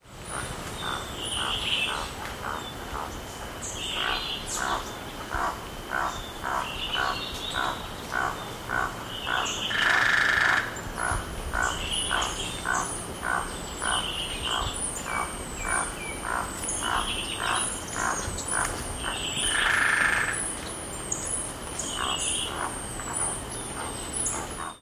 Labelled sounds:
White-throated Toucanet (Aulacorhynchus albivitta)
- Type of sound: song
- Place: La Mucuy, Sierra Nevada NP, Merida, Venezuela
- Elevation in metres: 1700